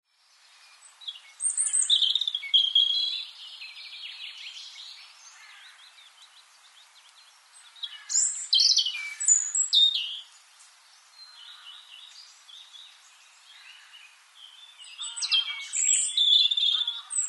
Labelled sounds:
European Robin (Erithacus rubecula)
- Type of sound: song
- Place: Klein Meijendel, Meijendel, Wassenaar, ZH, Netherlands
- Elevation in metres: 5
- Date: 2012-05-17 06:15
- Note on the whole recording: [52.125, 4.340]